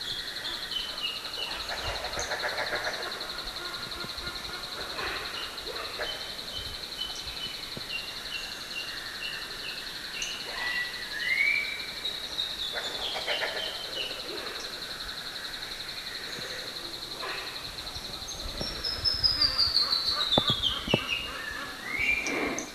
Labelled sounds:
Tanzanian Illadopsis (Illadopsis distans)